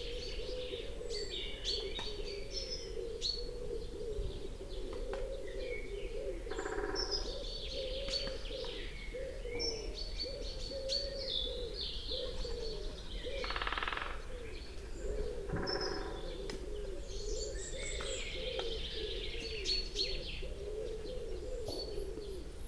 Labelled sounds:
Great Spotted Woodpecker (Dendrocopos major)
- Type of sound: drumming